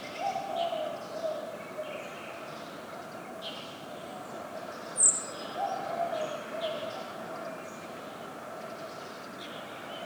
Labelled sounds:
Pale Thrush (Turdus pallidus)
- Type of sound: call